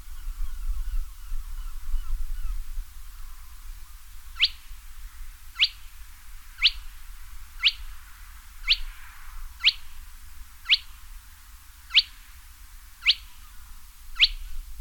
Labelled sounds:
Spotted Crake (Porzana porzana)
- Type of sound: song